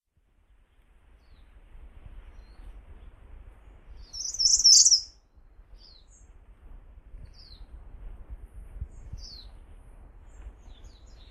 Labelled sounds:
Ijima's Leaf Warbler (Phylloscopus ijimae)
- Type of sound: song
- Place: Miyakejima, Tokyo, Japan
- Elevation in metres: 60
- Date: 2014-08-22 07:30